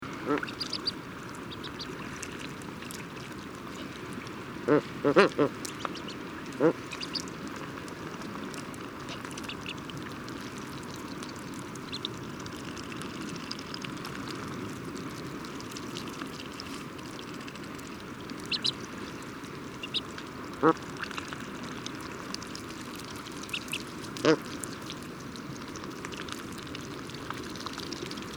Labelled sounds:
Kelp Goose (Chloephaga hybrida)
- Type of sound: call
- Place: Peeble Island, United Kingdom
- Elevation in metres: 40
- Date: 2013-11-25 08:00